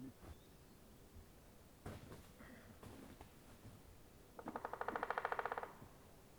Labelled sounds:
Eurasian Three-toed Woodpecker (Picoides tridactylus)
- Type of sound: song
- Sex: female
- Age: adult
- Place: Styggkärrets Naturreservat, Sweden
- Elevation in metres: 70
- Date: 2022-03-10 09:00